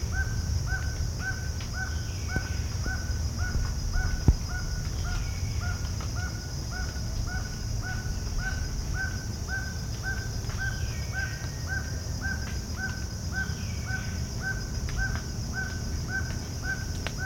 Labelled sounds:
Crimson-rumped Toucanet (Aulacorhynchus haematopygus)
- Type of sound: song